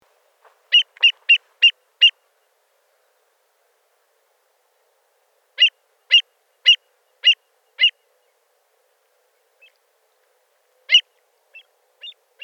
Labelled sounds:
American Avocet (Recurvirostra americana)
- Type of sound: call
- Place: Willcox, Cochise Co., Arizona, United States
- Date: 2008-06-01 08:00